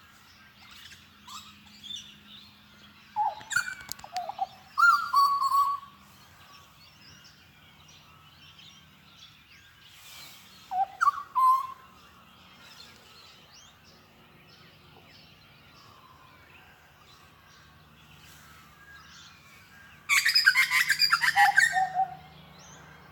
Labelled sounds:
Grey Butcherbird (Cracticus torquatus)
- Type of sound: dawn song